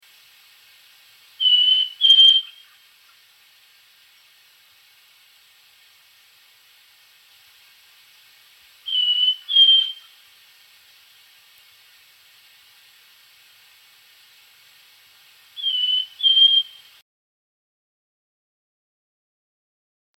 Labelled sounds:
Spot-necked Babbler (Stachyris strialata)
- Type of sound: song
- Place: Kaeng Krachan, Thailand